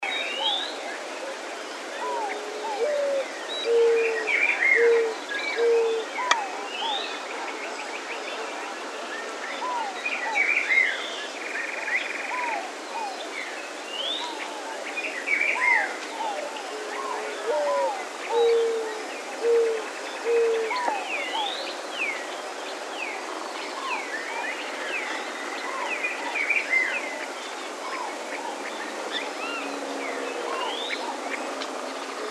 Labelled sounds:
Mourning Dove (Zenaida macroura)
- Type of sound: song
- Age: adult
- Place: La Paz, Departamento de La Paz, Honduras
- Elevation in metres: 600
- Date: 2020-07-24 07:00
- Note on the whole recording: Grabaciones realizadas en en el hotspot de eBird "lagunas de oxidación, La Paz" con una grabadora Olympuras LS-P4 y un micrófono Sennheiser ME66/K6 con un windshield Auray WSS-2012. es un remanente de bosque seco secundario en un paisaje productivo. 7 metros de distancia